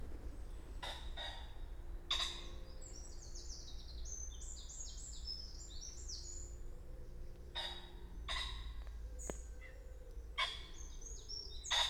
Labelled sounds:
Common Pheasant (Phasianus colchicus)
- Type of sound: call
- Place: Borough of Harrogate (near Brearton), North Yorkshire, England, United Kingdom
- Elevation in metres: 80
- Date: 2016-09-15 06:33